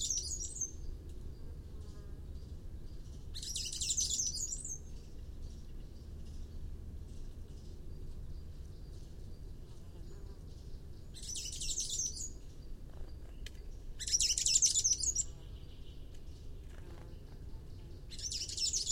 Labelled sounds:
Cinnamon-bellied Flowerpiercer (Diglossa baritula)
- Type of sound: song